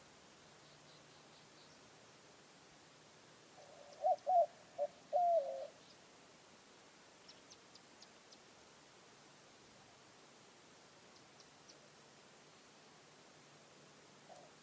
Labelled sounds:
White-winged Dove (Zenaida asiatica)
- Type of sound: song